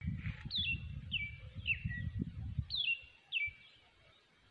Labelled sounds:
Spotted Palm Thrush (Cichladusa guttata)
- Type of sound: song
- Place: Mandegee farm, oloitoktok, Kenya
- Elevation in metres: 1500
- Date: 2020-09-11 18:25
- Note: heard calling in thickets